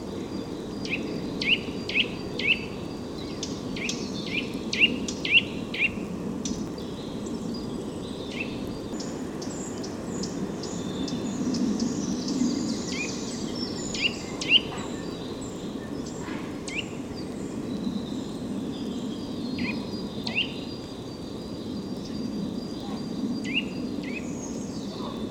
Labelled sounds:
Eurasian Nuthatch (Sitta europaea)
- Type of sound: song
- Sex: male
- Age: adult
- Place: Arrondissement de Saintes (near Les Gonds), Charente-Maritime, Nouvelle-Aquitaine, France
- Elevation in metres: 0
- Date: 2023-03-12 12:00